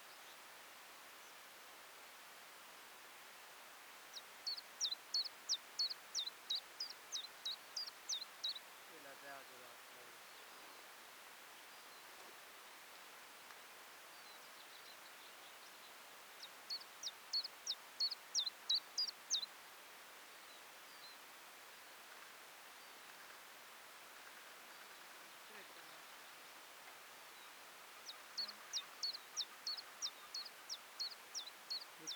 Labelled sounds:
Common Chiffchaff (Phylloscopus collybita)
- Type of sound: song